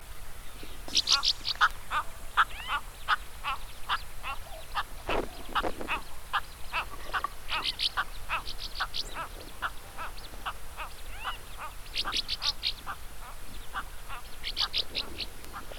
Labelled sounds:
Western Cattle Egret (Bubulcus ibis)
- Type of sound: call
- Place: Teotitlan, Oaxaca, Mexico
- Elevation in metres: 1500
- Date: 2001-03-21 10:00
- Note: ID certainty 100%. (Archiv. tape 126 side A track 6 seq. A)